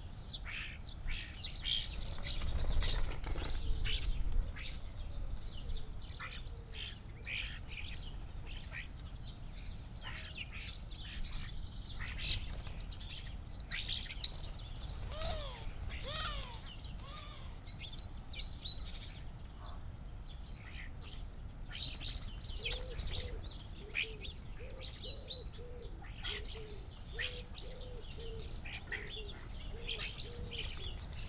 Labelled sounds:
Common Starling (Sturnus vulgaris)
- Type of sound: call